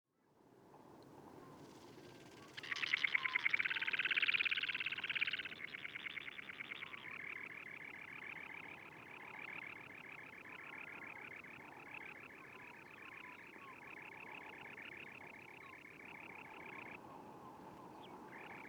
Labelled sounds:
Semipalmated Sandpiper (Calidris pusilla)
- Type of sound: song
- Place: Barrow, North Slope Borough, Alaska, United States
- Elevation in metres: 0
- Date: 2017-06-14 22:30